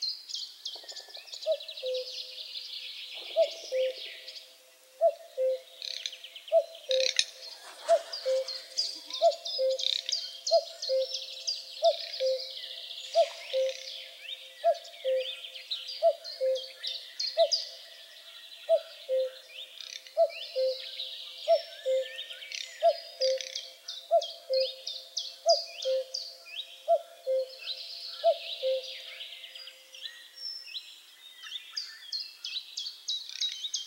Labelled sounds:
Common Cuckoo (Cuculus canorus)